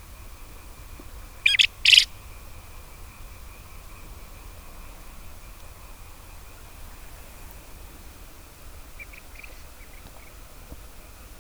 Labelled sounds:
Japanese Quail (Coturnix japonica)
- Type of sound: song